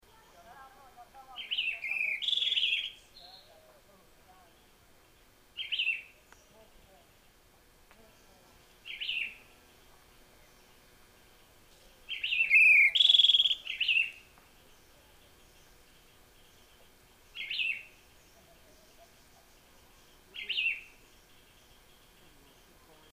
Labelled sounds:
Striped Laughingthrush (Trochalopteron virgatum)
- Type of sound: duet, song
- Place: Mount Victoria, Myanmar
- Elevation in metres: 1900
- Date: 2011-01-14 16:30